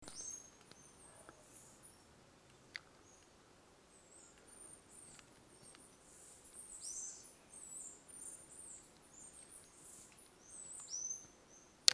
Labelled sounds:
Yellowish Flycatcher (Empidonax flavescens)
- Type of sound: call
- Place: Chelemha Private Reserve, Alta Verapaz, Guatemala
- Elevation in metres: 2350
- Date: 2015-03-19 08:15
- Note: The flycatcher calls twice; once before and once after the Chlorospingus sings